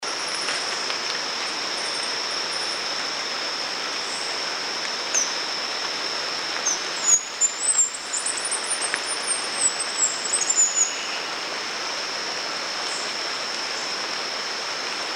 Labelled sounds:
Golden-eyed Flowerpiercer (Diglossa glauca)
- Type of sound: song
- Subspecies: tyrianthina
- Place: Sucumbíos: Río Coca, Parroquia Simón Bolívar, 1100 m, Ecuador
- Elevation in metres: 1100
- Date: 2013-03-01